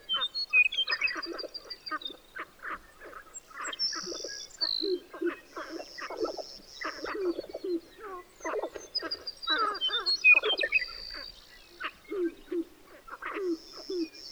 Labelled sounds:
Sharp-tailed Grouse (Tympanuchus phasianellus)
- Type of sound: lek display